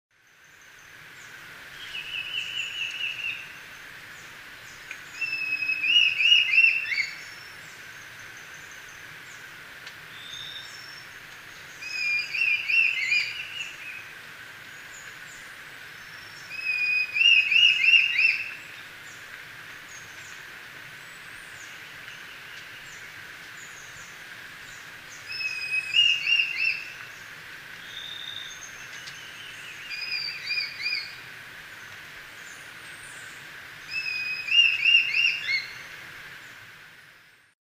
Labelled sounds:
Brown-billed Scythebill (Campylorhamphus pusillus)
- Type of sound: duet
- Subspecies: pusillus
- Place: Esmeraldas: El Cristal Alto, Río Pachamama valley, Ecuador
- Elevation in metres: 1300